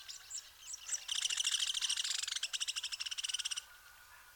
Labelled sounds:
White-throated Towhee (Melozone albicollis)
- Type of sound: call
- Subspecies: albicollis
- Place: San Pablo Etla, San Pablo Etla, Oaxaca, Mexico
- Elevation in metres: 1700
- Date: 2020-12-26 08:30